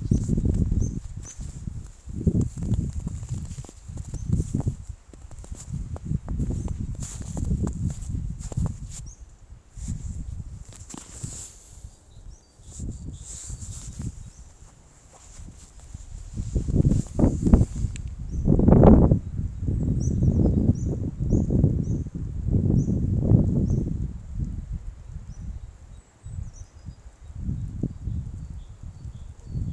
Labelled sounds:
Water Pipit (Anthus spinoletta)
- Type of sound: flight call